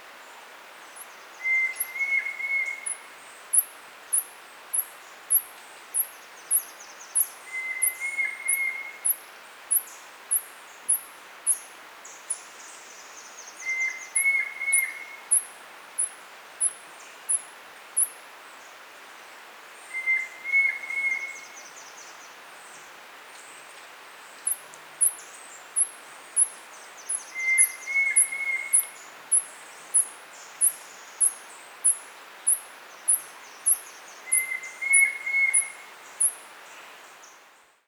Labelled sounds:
White-bellied Antpitta (Grallaria hypoleuca)
- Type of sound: song